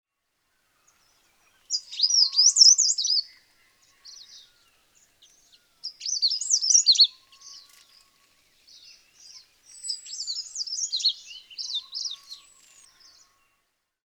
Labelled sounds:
Grey-hooded Warbler (Phylloscopus xanthoschistos)
- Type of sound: song
- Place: Cloud's End, Uttarakhand, India
- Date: 2019-04-18 5:54